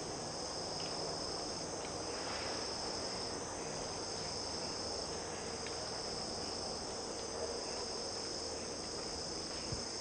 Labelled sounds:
Buff-throated Woodcreeper (Xiphorhynchus guttatus)
- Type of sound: song